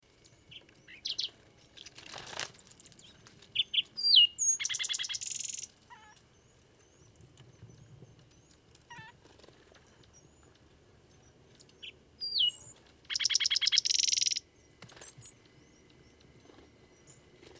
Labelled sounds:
Green-tailed Towhee (Pipilo chlorurus)
- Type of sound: song
- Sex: male
- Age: adult
- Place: San Bernardino National Wildlife Refuge, Cochise County, Arizona, United States
- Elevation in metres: 1100
- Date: 2022-11-07 12:01
- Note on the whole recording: two birds, some type of fight with audible wingbeats (e.g., 1:29 to 1:37 and after 2:12) and short motions, but the whole time close to each other, under 1 m in a mesquite bosque and on the ground, not clear that anything got resolved; wintering birds; primarily one bird singing, but I think both were, the other just softly and much less